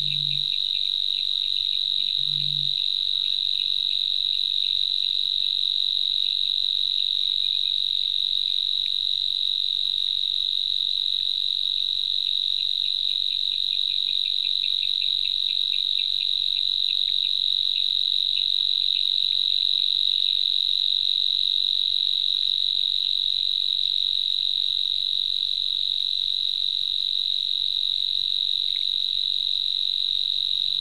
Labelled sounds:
Savi's Warbler (Locustella luscinioides)
- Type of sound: song